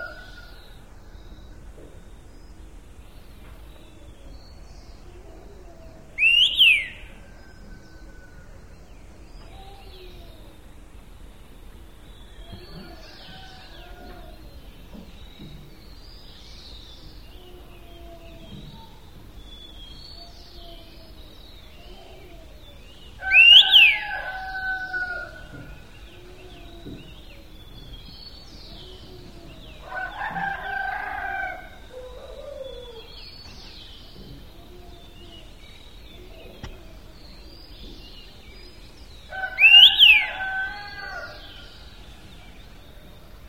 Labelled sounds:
Black-billed Shrike-Tyrant (Agriornis montanus)
- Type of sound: dawn song